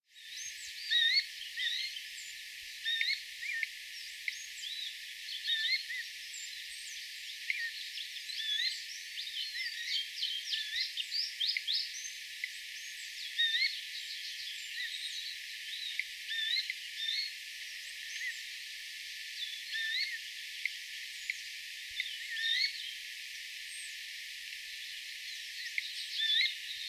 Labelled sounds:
Rufous Spinetail (Synallaxis unirufa)
- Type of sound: song
- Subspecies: ochrogaster
- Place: Carpish Tunnel, Huánuco, Peru
- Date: 2008-07-30 06:20
- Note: ID certainty 100%. (Archiv. tape 533 side A track 150 seq. A)